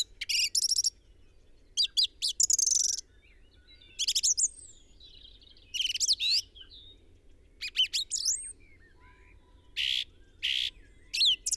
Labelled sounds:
Song Thrush (Turdus philomelos)
- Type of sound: song